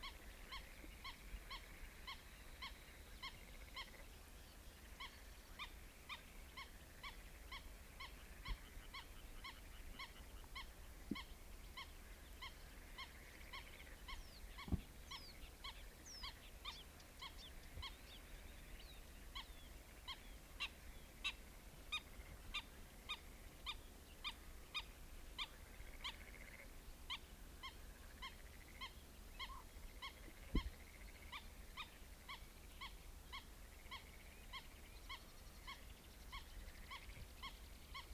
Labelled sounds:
Black-winged Stilt (Himantopus himantopus)
- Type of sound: call